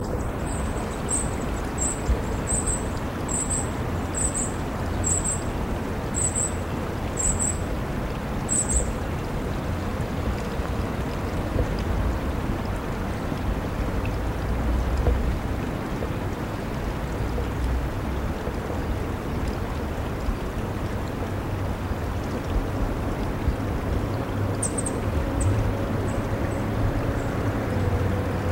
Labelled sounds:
Red-breasted Pygmy Parrot (Micropsitta bruijnii)
- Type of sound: call, flight call
- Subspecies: bruijnii
- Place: Tembagapura, Freeport, Papua, Indonesia
- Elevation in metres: 2400
- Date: 1997-02-05 08:03